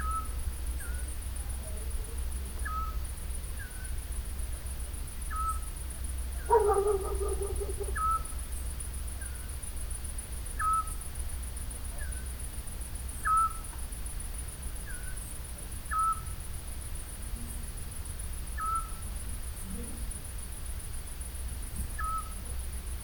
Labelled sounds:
Eurasian Scops Owl (Otus scops)
- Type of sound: song